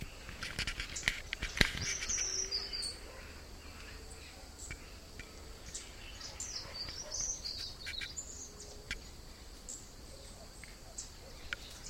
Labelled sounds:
Black-throated Green Warbler (Setophaga virens)
- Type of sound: song
- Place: Concepción de Ataco, Concepción de Ataco, Ahuachapan, El Salvador
- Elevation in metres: 1200
- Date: 2013-04-09 07:00